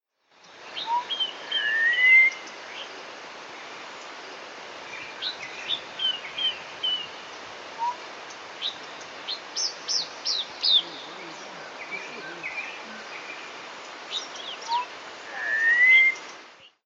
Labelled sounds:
Black-fronted Bushshrike (Chlorophoneus nigrifrons)
- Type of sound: duet, song
- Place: Cultivated lands at edge of Rusitu Forest, adjacent to Rusitu River, nr Chipinge, Manica Province, Zimbabwe
- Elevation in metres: 380
- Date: 1993-01-12 10:05
- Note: Pair duetting from tall tree at lowland evergreen forest margin, adjacent to subsistence cultivation, near strong-flowing river. Two brief duet phrases (one at start and the other at end of recording), comprising first a short, whistled note (at 0:01, just before 0:15, and another single note at 0:08), followed by an ascending, longer, nasal note, increasing slightly in volume (from just before to just after 0:02, and just after 0:15 to just after 0:16). Original analogue recording converted to digital. Recording modified slightly, using high pass and low pass filtering, as well as slight amplification